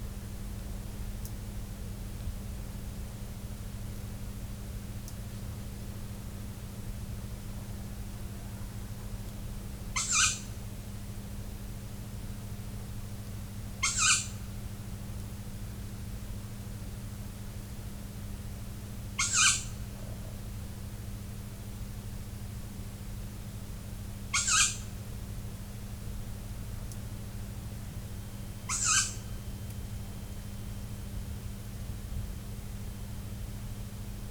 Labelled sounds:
Tawny Owl (Strix aluco)
- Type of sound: begging call